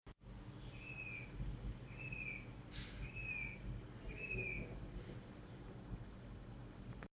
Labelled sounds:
Grey-bellied Cuckoo (Cacomantis passerinus)
- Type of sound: song
- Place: Induri, Pune, Maharashtra, India
- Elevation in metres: 600
- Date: 2016-06-02 10:30